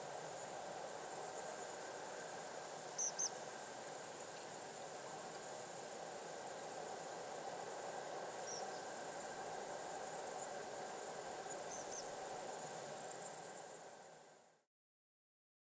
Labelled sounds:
Tree Pipit (Anthus trivialis)
- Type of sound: nocturnal flight call